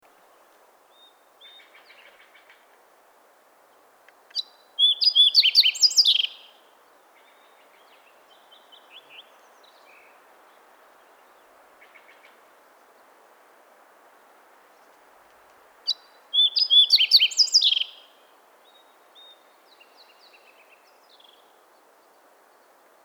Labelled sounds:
Thick-billed Fox Sparrow (Passerella megarhyncha)
- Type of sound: song
- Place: Mt Pinos, Ventura County, California, United States
- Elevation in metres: 2530
- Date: 2015-05-05 16:08